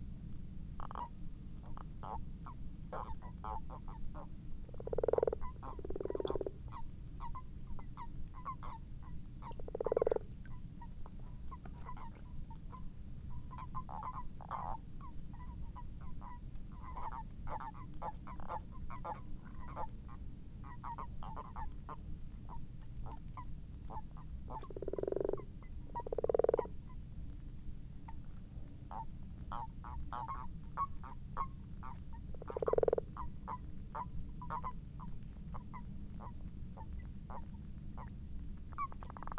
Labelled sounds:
Common Toad (Bufo bufo)
- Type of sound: advertisement call